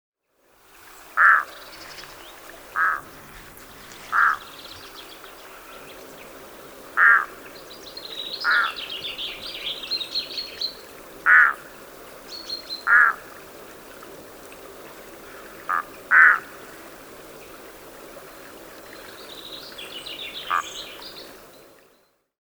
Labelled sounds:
Red-throated Loon (Gavia stellata)
- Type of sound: call
- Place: Helgøya, Ringsaker, Hedmark, Norway
- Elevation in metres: 120
- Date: 2019-04-10 14:52